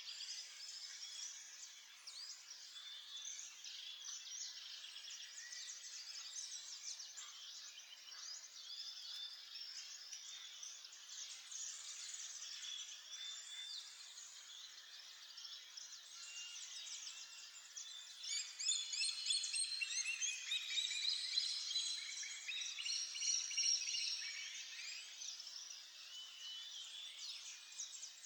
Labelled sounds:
Common Black Hawk (Buteogallus anthracinus)
- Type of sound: song